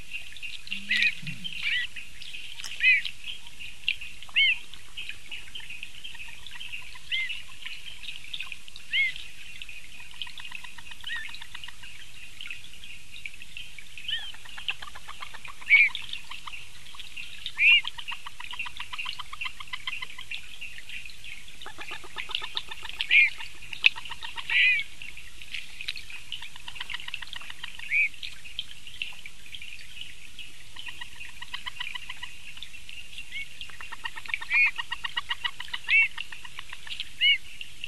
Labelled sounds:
Eurasian Bittern (Botaurus stellaris)